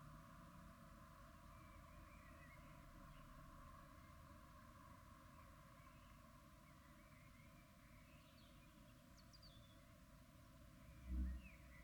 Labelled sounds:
Common Blackbird (Turdus merula)